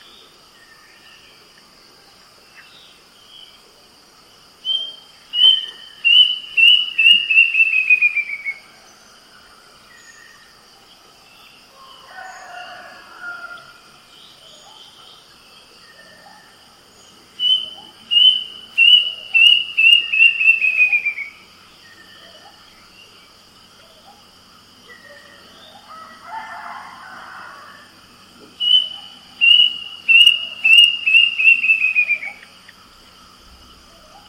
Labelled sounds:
Plaintive Cuckoo (Cacomantis merulinus)
- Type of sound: song